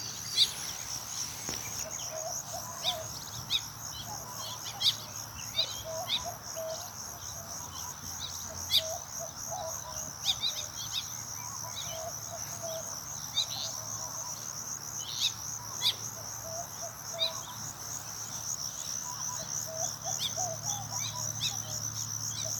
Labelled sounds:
White-breasted Woodswallow (Artamus leucorynchus)
- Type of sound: call
- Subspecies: leucopygialis
- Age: adult
- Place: Moth Block (Casuarina Coastal Reserve Land Care Group) (near Tiwi), Darwin Municipality, Northern Territory, Australia
- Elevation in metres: 10
- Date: 2022-04-26 06:59